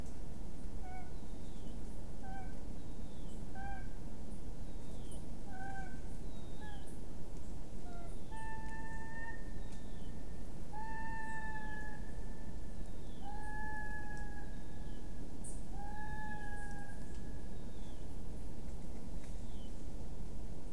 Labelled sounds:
Great Grebe (Podiceps major)
- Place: Estancilla, Valdivia, Chile
- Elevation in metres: 10
- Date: 2024-01-22 05:00